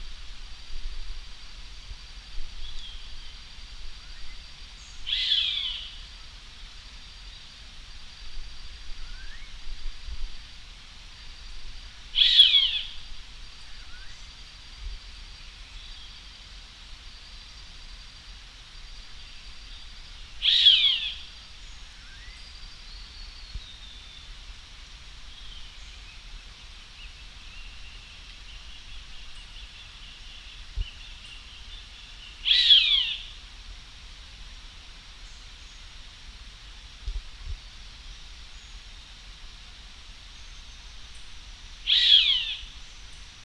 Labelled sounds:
Roadside Hawk (Rupornis magnirostris)
- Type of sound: call